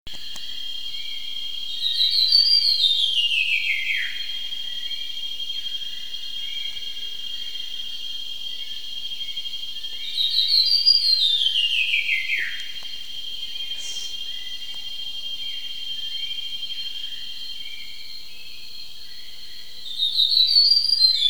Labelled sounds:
Sumichrast's Wren (Hylorchilus sumichrasti)
- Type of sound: song
- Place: Mexico Veracruz, Mexico
- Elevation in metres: 500
- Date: 2013-04-14 11:00